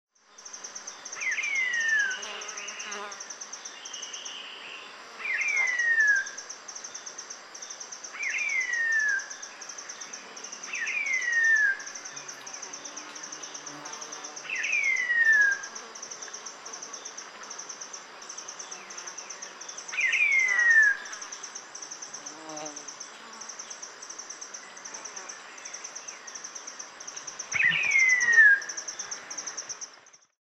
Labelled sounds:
Honeyguide Greenbul (Baeopogon indicator)